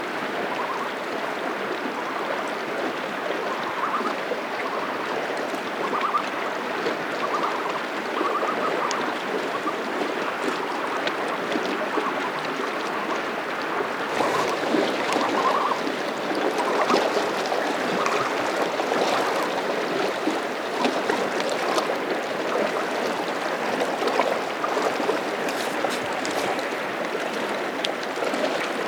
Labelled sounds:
Common Eider (Somateria mollissima)
- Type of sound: begging call, call
- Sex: female
- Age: juvenile
- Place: Jökulsárlón, Iceland
- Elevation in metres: 0
- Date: 2018-08-08 06:00